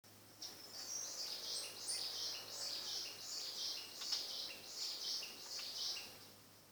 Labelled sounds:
Cabanis's Wren (Cantorchilus modestus)
- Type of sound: song
- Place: Finca Cashapa (Sector Las Urupas), Rio Amarillo, Santa Rita, Copan, Honduras
- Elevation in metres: 800
- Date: 2014-11-25 10:00